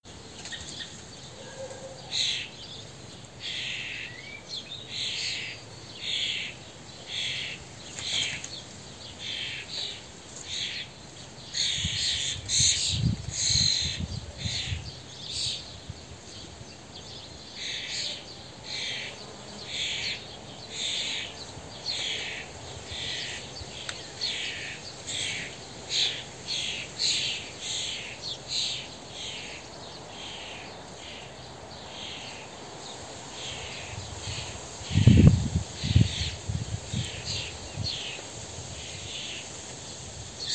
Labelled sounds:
Spotless Starling (Sturnus unicolor)
- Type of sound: call
- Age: juvenile
- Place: Cuenca Alta del Manzanares (near Soto del Real), Madrid, Comunidad de Madrid, Spain
- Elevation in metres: 950
- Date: 2020-05-09 7:30